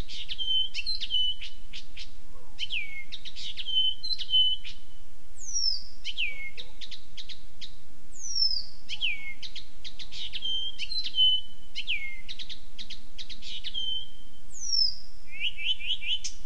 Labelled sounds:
Blyth's Reed Warbler (Acrocephalus dumetorum)
- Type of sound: song